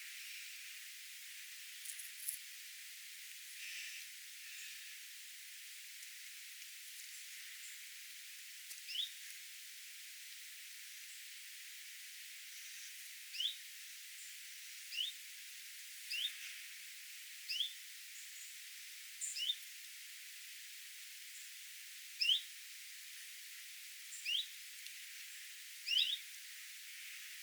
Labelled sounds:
Common Chiffchaff (Phylloscopus collybita)
- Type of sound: call